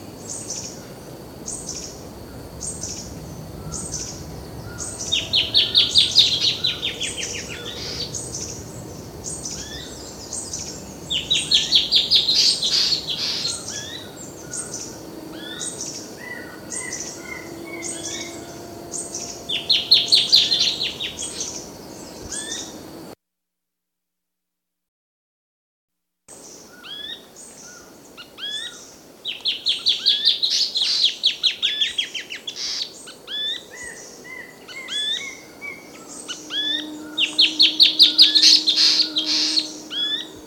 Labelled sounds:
East Andean Antbird (Drymophila caudata)
- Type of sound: song